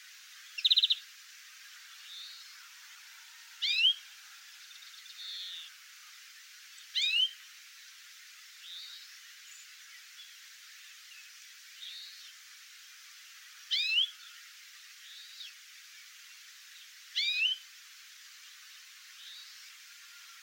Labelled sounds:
European Greenfinch (Chloris chloris)
- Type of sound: call
- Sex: female
- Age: adult
- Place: Kupina, Velika Kopanica, Općina Oprisavci, Brod-Posavina County, Croatia
- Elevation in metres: 80
- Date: 2022-03-26 17:30
- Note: a female calling from a tree and a male singing in background a bit further away